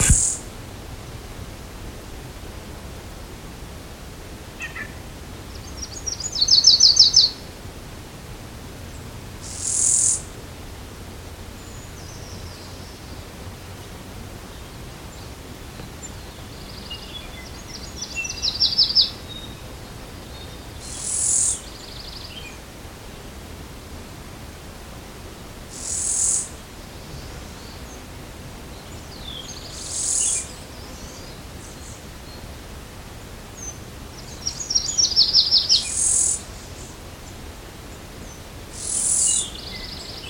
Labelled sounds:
Crescent-chested Warbler (Oreothlypis superciliosa)
- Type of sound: song
- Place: Área Natural Protegida San Juan del Monte, Mexico
- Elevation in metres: 2500
- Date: 2022-02-19 10:00